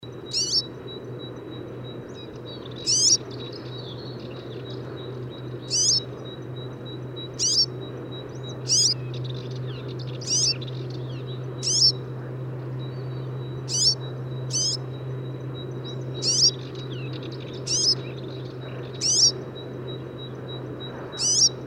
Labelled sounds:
European Serin (Serinus serinus)
- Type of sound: call, song
- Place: Bellaguarda, Les Solanes, Les Garrigues, Catalunya, Spain
- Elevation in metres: 650
- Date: 2017-04-16 09:00